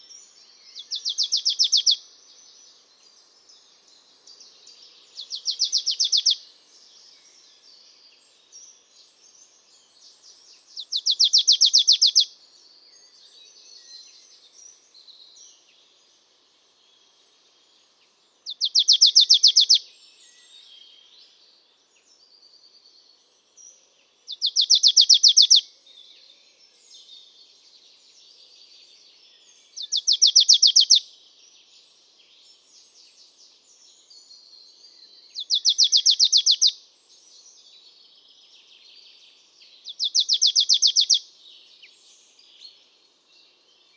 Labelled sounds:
Marsh Tit (Poecile palustris)
- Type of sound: song